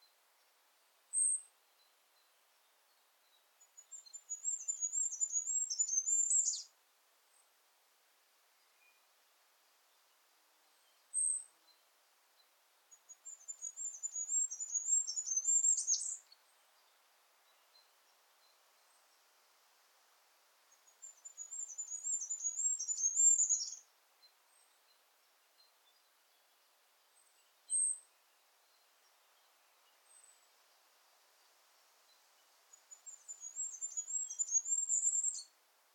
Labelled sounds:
Goldcrest (Regulus regulus)
- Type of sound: song
- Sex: male
- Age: adult
- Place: Gmina Rytro (near Szczawnica), Nowy Targ County, Lesser Poland Voivodeship, Poland
- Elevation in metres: 900
- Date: 2022-06-05 13:00